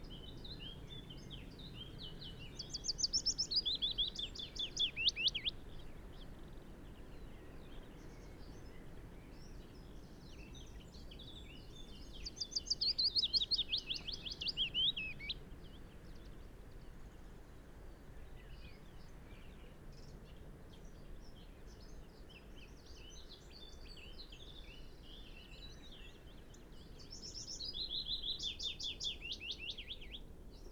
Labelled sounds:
Willow Warbler (Phylloscopus trochilus)
- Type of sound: song
- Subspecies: trochilus
- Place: Ryedale District (near West Lutton), North Yorkshire, England, United Kingdom
- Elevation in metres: 90
- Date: 2022-05-12 07:27